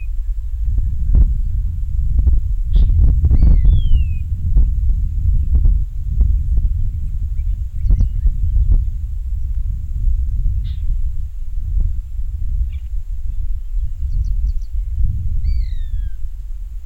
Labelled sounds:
Sooty Chat (Myrmecocichla nigra)